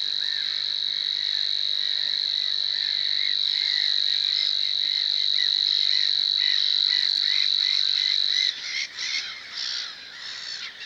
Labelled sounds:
Savi's Warbler (Locustella luscinioides)
- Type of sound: song